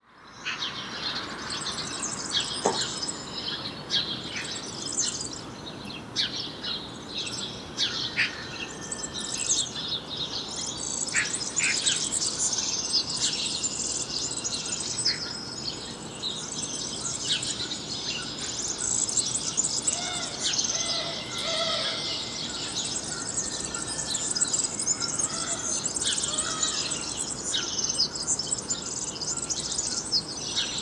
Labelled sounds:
European Serin (Serinus serinus)
- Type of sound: song
- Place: Urbanização Mato Santo Espírito, Tavira, Faro, Portugal
- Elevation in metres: 30
- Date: 2021-02-27 07:09